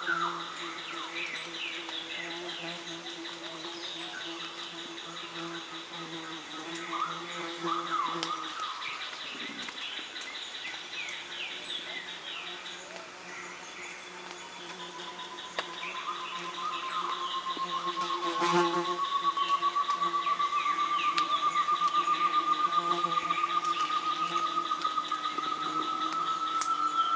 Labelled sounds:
Cryptic Antthrush (Chamaeza meruloides)
- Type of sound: song